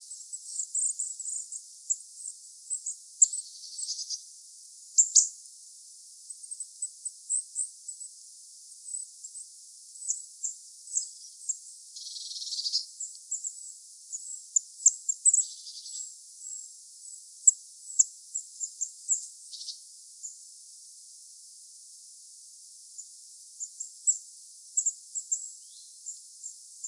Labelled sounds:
Marsh Tit (Poecile palustris)
- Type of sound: call
- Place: Augsburg, Siebentischwald, east of past Behringer Hof, Germany
- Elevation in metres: 500
- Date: 2013-11-16 08:30
- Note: in mixed forest - soft calls of two birds together (probably pair) during feeding -- contact call(?) -- it is very probably same pair as XC154534 - XC154535 -- and probably same pair as XC140276 ? (in summer)